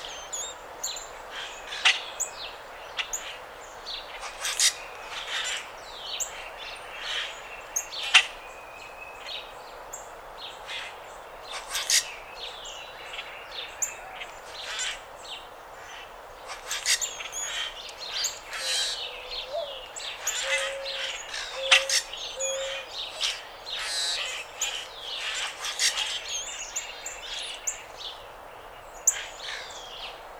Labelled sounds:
Common Grackle (Quiscalus quiscula)
- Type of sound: song